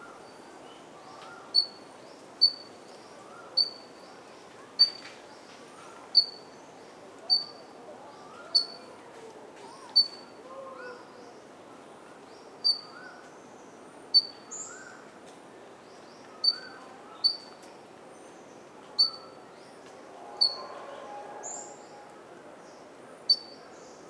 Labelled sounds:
Sakhalin Leaf Warbler (Phylloscopus borealoides)
- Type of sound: call
- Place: Bang Kachao, Samut Prakan, Thailand
- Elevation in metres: 0
- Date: 2017-11-17 10:26